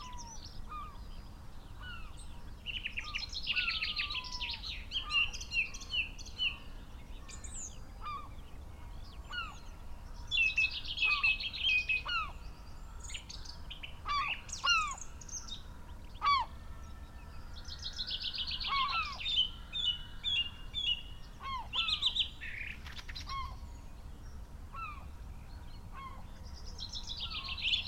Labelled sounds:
Common Chaffinch (Fringilla coelebs)